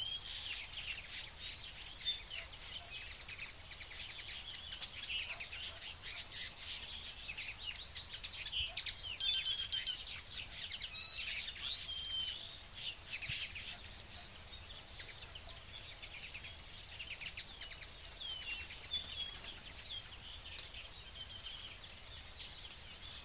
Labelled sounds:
Common Linnet (Linaria cannabina)